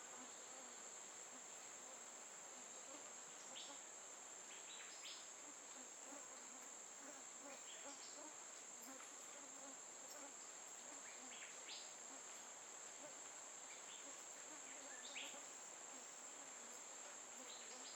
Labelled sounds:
Melanesian Whistler (Pachycephala chlorura)
- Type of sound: song